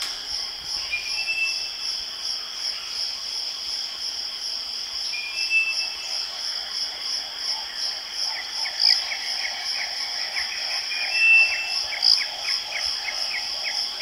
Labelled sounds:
Blackcap Illadopsis (Illadopsis cleaveri)
- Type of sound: song